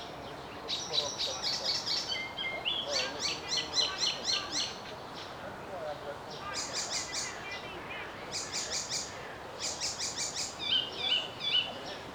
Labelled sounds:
Icterine Warbler (Hippolais icterina)
- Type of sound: song